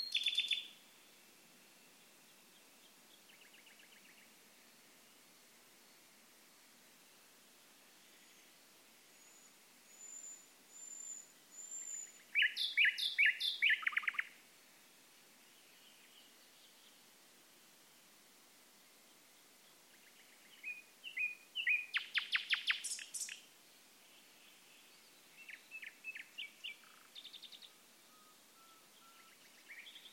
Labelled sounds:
Common Nightingale (Luscinia megarhynchos)
- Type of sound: song